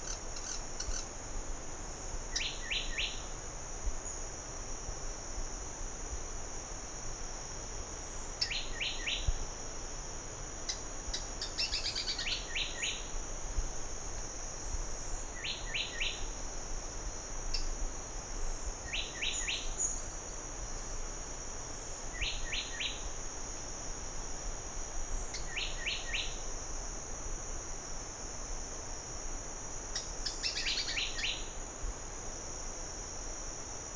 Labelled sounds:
Black-and-white Tody-Flycatcher (Poecilotriccus capitalis)
- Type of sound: song